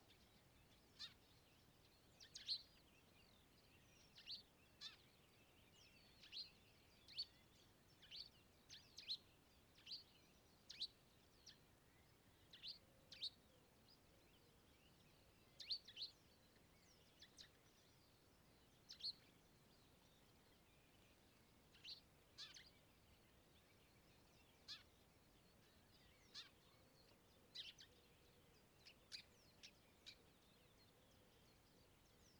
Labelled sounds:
Eurasian Tree Sparrow (Passer montanus)
- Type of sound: call
- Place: Gmina Góra (near Radosław), górowski, Dolnośląskie, Poland
- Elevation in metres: 80
- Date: 2021-04-04 07:14
- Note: Large meadow complex in small river valley. Hydrotechnical building. At least 6 birds. Recorder Zoom H1N. No edit